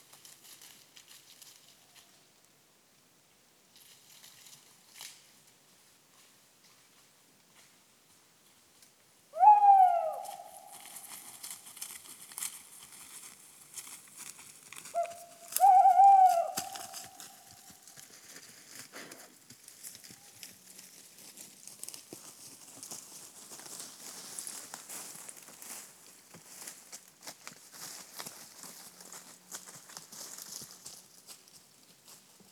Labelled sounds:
Tawny Owl (Strix aluco)
- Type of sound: song